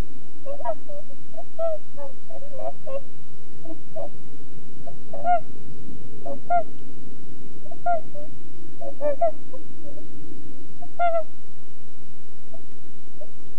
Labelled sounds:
Whooper Swan (Cygnus cygnus)
- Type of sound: call